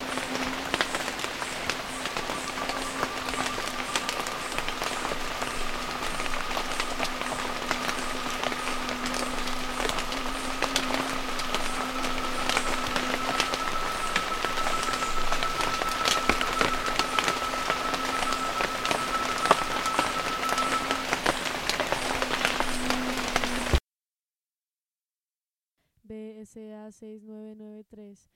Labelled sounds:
Schwartz's Antthrush (Chamaeza turdina)